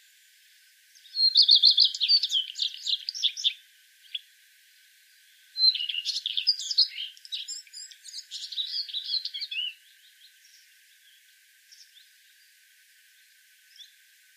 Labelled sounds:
Common Redstart (Phoenicurus phoenicurus)